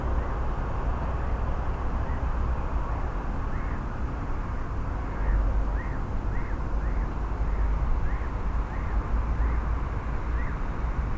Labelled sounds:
Black-headed Gull (Chroicocephalus ridibundus)
- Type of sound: nocturnal flight call
- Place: Fléron, Liège, Wallonie, Belgium
- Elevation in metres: 200
- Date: 2022-03-21 00:30